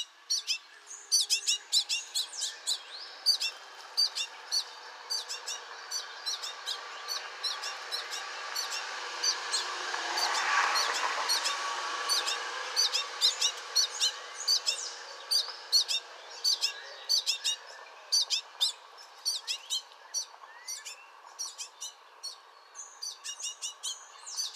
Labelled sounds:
Black-headed Siskin (Spinus notatus)
- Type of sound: call